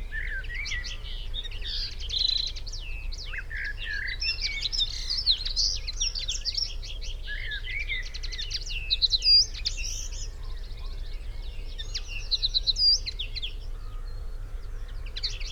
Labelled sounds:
Common Linnet (Linaria cannabina)